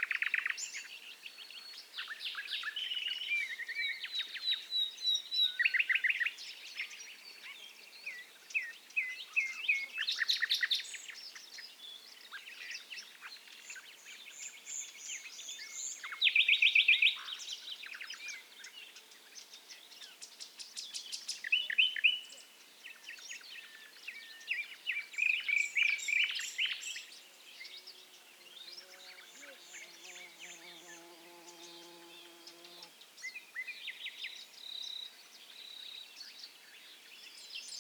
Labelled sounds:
Common Nightingale (Luscinia megarhynchos)
- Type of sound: song